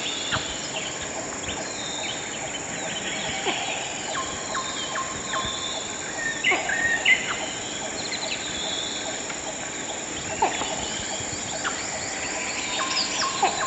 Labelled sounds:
Wrinkled Hornbill (Rhabdotorrhinus corrugatus)
- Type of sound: call